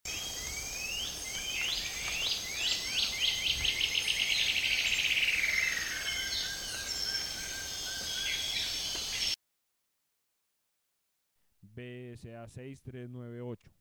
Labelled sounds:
Cinereous Antshrike (Thamnomanes caesius)
- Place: PNN Chiribiquete, cunaré- Amú, Colombia
- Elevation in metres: 350
- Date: 2001-01-02